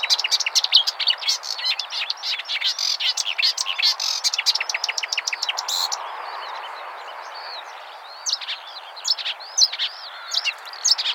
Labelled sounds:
Marsh Warbler (Acrocephalus palustris)
- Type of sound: song